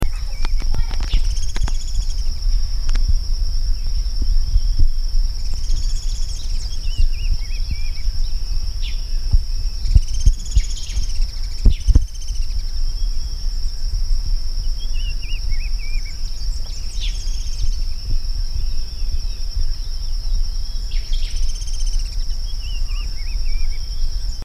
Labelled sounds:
Moss-backed Tanager (Bangsia edwardsi)
- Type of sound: song
- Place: Milpe, Pichincha, Ecuador
- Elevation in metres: 1100
- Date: 2003-03-27 7:00